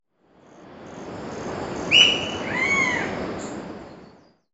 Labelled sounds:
Squirrel Cuckoo (Piaya cayana)
- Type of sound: call
- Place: Peruíbe, Peruíbe, São Paulo, Brazil
- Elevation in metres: 70
- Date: 2022-09-10 09:49
- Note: Unfiltered natural "wolf-whistle" call via Song Meter Mini